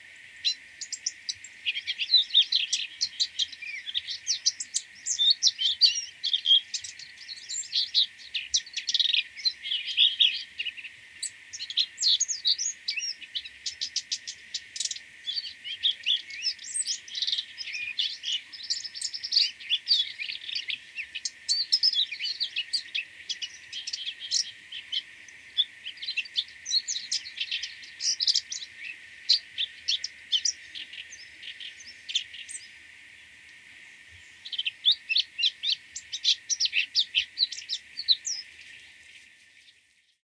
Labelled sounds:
Manchurian Reed Warbler (Acrocephalus tangorum)
- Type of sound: song